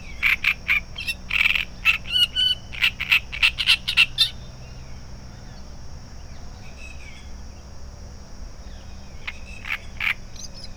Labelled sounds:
Great Reed Warbler (Acrocephalus arundinaceus)
- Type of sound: song